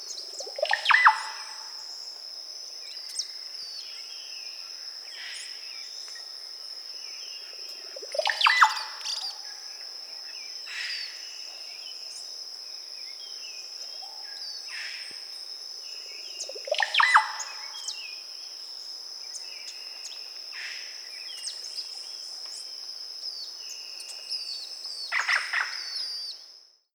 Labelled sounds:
Russet-backed Oropendola (Psarocolius angustifrons)
- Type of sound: song
- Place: Reserva Natural La Isla Escondida, Orito, Putumayo, Colombia
- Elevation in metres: 850
- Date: 2018-12-28 08:00